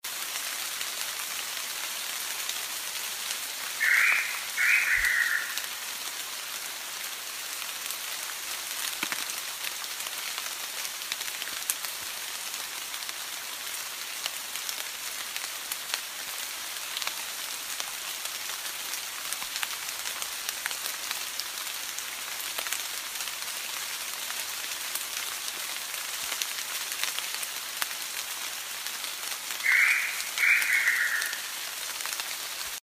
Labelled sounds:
Tataupa Tinamou (Crypturellus tataupa)
- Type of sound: song
- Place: Parque Provincial Cruce Caballero, San Pedro, Misiones, Argentina
- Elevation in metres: 650
- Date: 2016-12-03 16:30
- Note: About 40ft away on forest floor. Amplified and high pass filter with Audacity